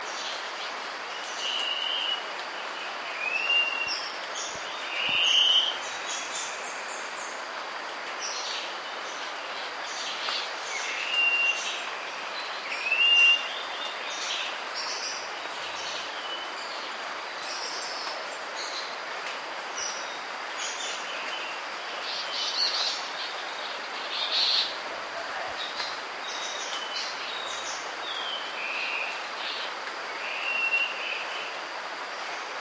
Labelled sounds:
Black-bibbed Monarch (Symposiachrus mundus)
- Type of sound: call
- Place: Mt Waiwuli near Letwurung, East Babar, Maluku Barat Daya, Maluku, Indonesia
- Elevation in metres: 300
- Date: 2011-08-11 09:00